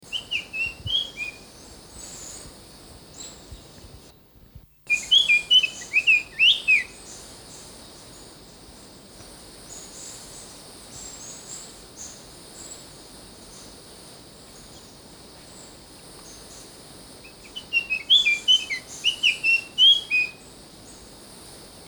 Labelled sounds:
Brown Fantail (Rhipidura drownei)
- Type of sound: song
- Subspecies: ocularis
- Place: Turipava to Mt Mbutohaina, Guadalcanal, Solomon Islands
- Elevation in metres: 1300
- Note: GPS: co-ordinates = Mt Mbutohaina